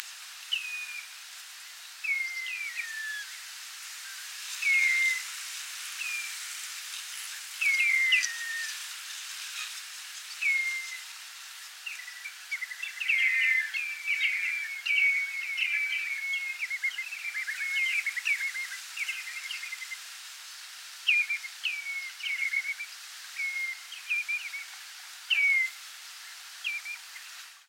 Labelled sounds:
Common Redshank (Tringa totanus)
- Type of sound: call
- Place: Nordfriesland (near Reußenköge), Schleswig-Holstein, Germany
- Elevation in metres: 0
- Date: 2018-09-17 07:30